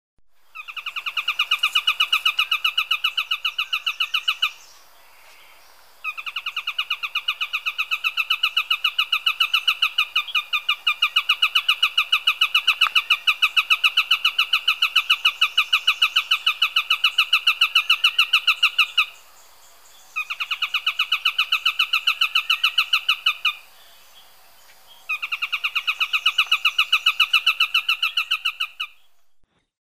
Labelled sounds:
Narino Tapaculo (Scytalopus vicinior)
- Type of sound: song
- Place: Pichincha: Mindo area, Ecuador
- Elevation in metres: 1600